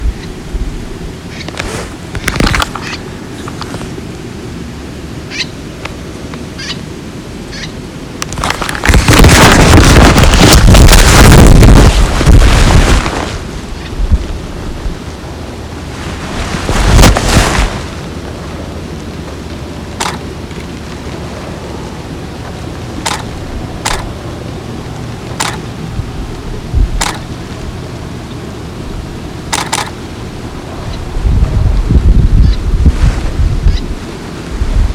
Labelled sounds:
Common Snipe (Gallinago gallinago)
- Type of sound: flight call
- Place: Strängnäs Municipality, Södermanlands län, Sweden
- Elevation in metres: 10
- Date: 2021-08-29 06:45